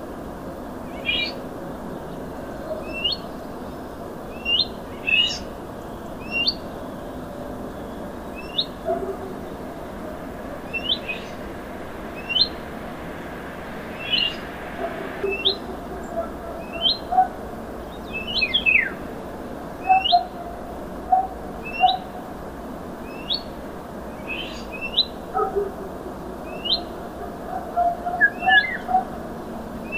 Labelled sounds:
Common Redstart (Phoenicurus phoenicurus)
- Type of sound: call